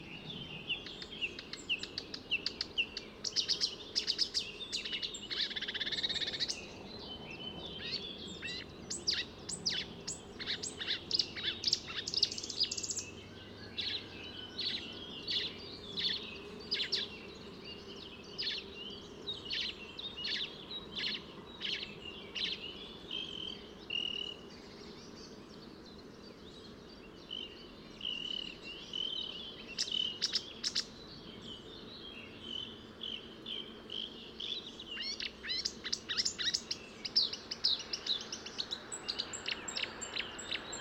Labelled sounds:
Marsh Warbler (Acrocephalus palustris)
- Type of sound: song